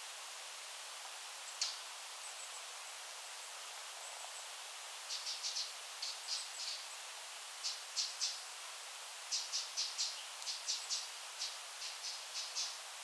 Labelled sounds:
Goldcrest (Regulus regulus)